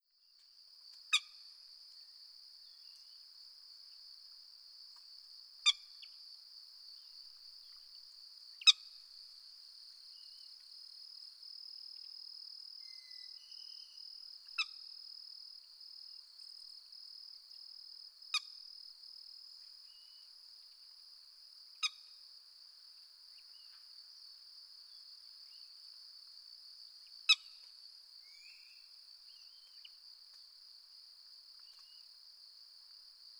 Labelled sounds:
Common Gallinule (Gallinula galeata)
- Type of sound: call
- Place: Laguna de Montebello, La Trinitaria, Chiapas, Mexico
- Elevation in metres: 1500
- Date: 2013-08-05 16:00